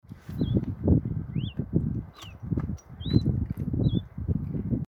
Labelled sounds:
Yellow-bridled Finch (Melanodera xanthogramma)
- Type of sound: song
- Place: El Chaltén, Lago Argentino Department, Santa Cruz, Argentina
- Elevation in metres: 420
- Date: 2020-01-06 09:30